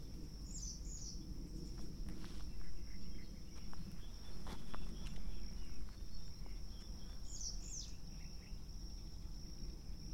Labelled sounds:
Western Yellow Wagtail (Motacilla flava)
- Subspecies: iberiae
- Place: Pla de Mallorca (near Can Picafort), Illes Balears, Illes Balears, Spain
- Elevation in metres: 0
- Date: 2022-06-03 08:30